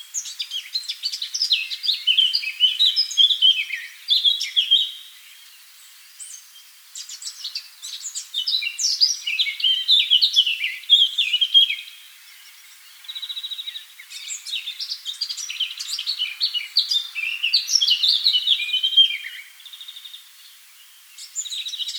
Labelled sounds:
Eurasian Blackcap (Sylvia atricapilla)
- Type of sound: song